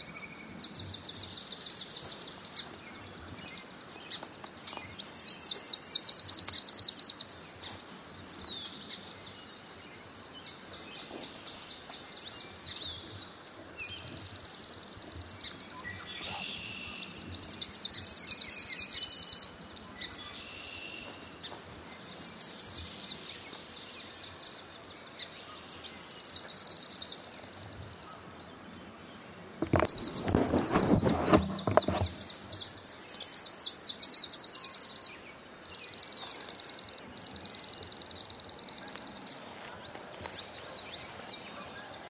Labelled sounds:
Tennessee Warbler (Leiothlypis peregrina)
- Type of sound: song